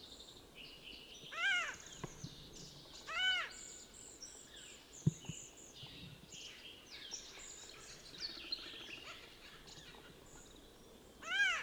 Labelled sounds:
Acorn Woodpecker (Melanerpes formicivorus)